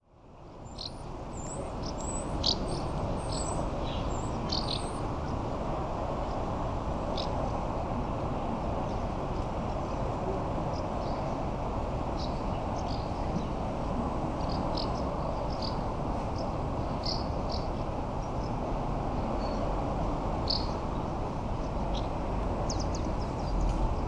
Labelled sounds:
Common House Martin (Delichon urbicum)
- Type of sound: call
- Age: adult, juvenile
- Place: Pineto (near Borgo Santa Maria Immacolata), Provincia di Teramo, Abruzzo, Italy
- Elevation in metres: 50
- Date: 2023-09-10 08:58